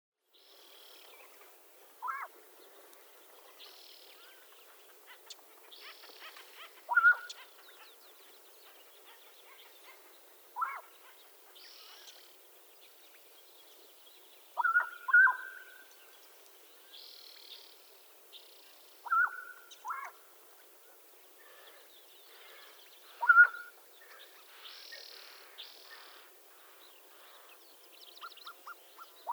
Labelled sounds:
Mountain Quail (Oreortyx pictus)
- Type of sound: call, song
- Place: Pine Creek Rd off Sunrise Hwy, Cleveland National Forest. San Diego Co, California, United States
- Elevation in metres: 1600
- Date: 2013-05-08 14:37
- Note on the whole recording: a few birds vocalizing, in scattered pine habitat